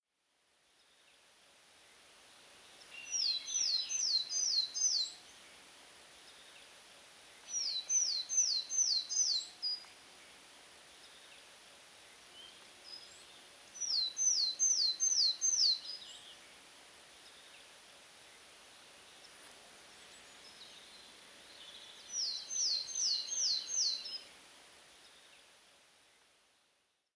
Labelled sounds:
Willow Tit (Poecile montanus)
- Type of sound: song
- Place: Epe, Epe, Gelderland, Netherlands
- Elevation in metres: 30
- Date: 2017-04-19 08:49